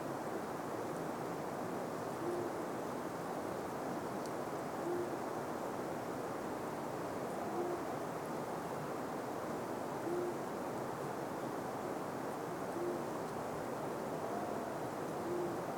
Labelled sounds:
Long-eared Owl (Asio otus)
- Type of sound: song